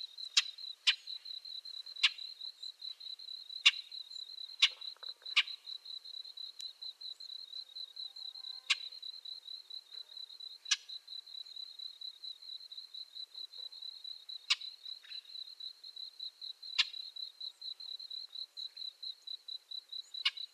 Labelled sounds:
Scott's Oriole (Icterus parisorum)